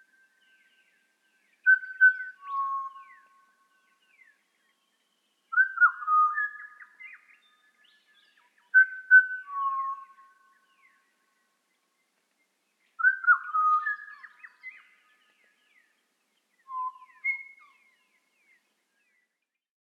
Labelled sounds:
Pied Butcherbird (Cracticus nigrogularis)
- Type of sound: song